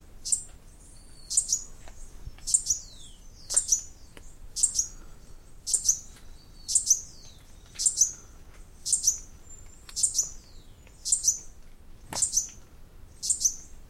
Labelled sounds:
Lesser Violetear (Colibri cyanotus)
- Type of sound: song
- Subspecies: cyanotus
- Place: Reserva Las Grallarias, Mindo, Pichincha, Ecuador
- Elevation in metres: 2100
- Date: 2011-07-11 8:00
- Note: Natural vocalization; song from territorial perch